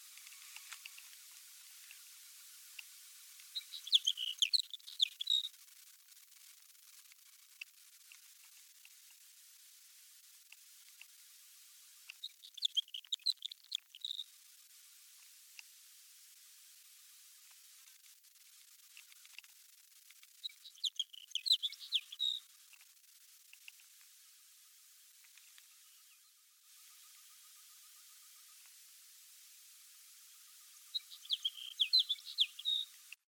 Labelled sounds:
Bell's Sparrow (Artemisiospiza belli)
- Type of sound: song